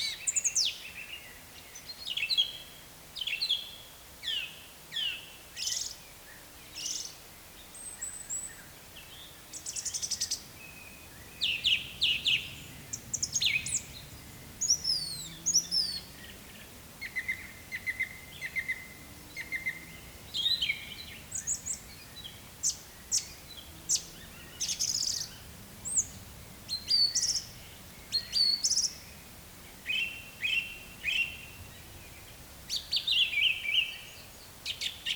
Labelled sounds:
Song Thrush (Turdus philomelos)
- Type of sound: song